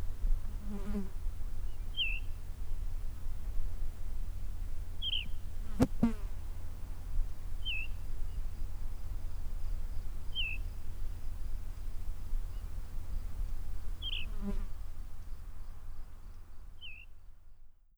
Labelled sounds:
Blackstart (Oenanthe melanura)